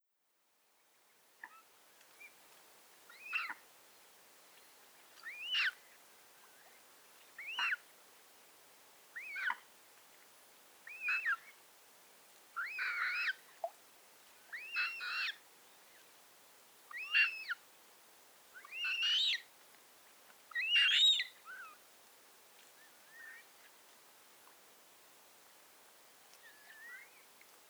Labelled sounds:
Eurasian Coot (Fulica atra)
- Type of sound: begging call
- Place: Kübassaare, Saaremaa Parish, Saare maakond, Estonia
- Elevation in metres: 0
- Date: 2020-08-18 07:30